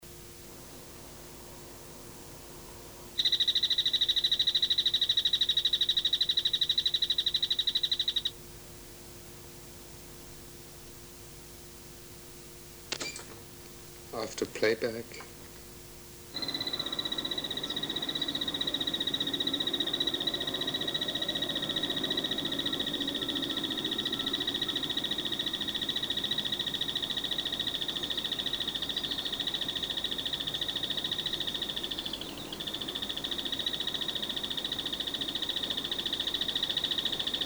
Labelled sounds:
Trilling Tapaculo (Scytalopus parvirostris)
- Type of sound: song
- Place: Peru Cusco: 'Inca Trail' between Wynnawaynu and Machu Picchu, Peru
- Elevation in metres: 2550
- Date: 1983-07-13